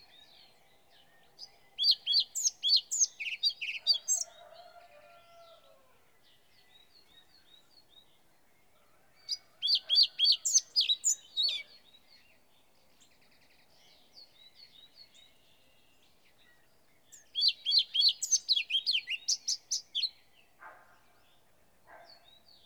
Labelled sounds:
European Pied Flycatcher (Ficedula hypoleuca)
- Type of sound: song
- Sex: male
- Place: Gmina Kuźnica (near Łowczyki), sokólski, podlaskie, Poland
- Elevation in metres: 170
- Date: 2016-04-30 05:00